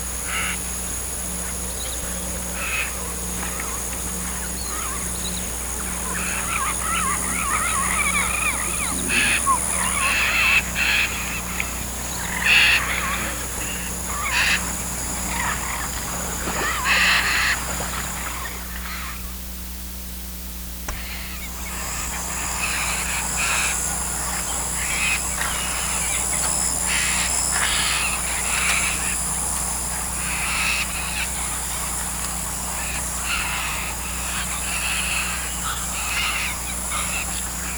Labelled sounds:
Chestnut-fronted Macaw (Ara severus)
- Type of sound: flight call
- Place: Finca La Bretaña, Vereda Guaracuara, San Luis de Palenque, Casanare, Colombia
- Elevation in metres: 190
- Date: 2012-07-06 06:40
- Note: Sabana, 100 m mic.Reference:OHMJPLBA0530